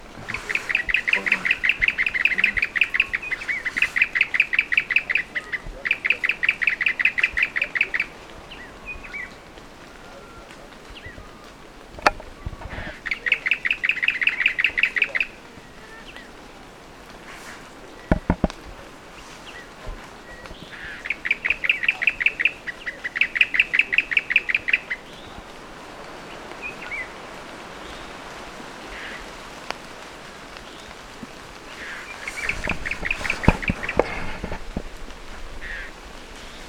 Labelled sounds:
Rudd's Apalis (Apalis ruddi)
- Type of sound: song
- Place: St Lucia, South Africa
- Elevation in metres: 20
- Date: 2014-04-16 06:00
- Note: 2 birds in response to playback